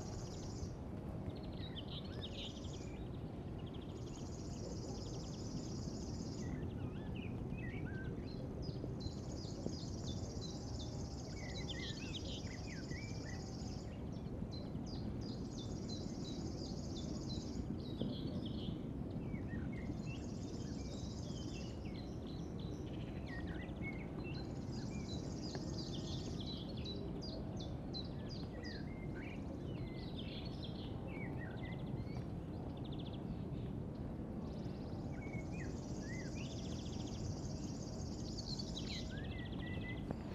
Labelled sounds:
River Warbler (Locustella fluviatilis)
- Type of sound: song
- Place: Ustya, Mykolaivs'kyi district, L'vivs'ka oblast, Ukraine
- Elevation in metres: 260
- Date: 2023-06-08 20:00